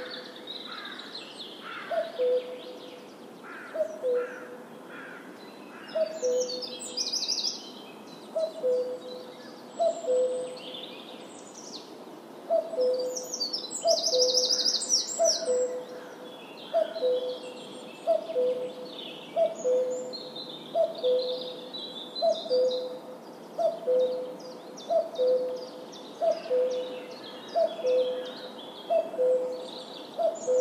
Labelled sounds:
Common Cuckoo (Cuculus canorus)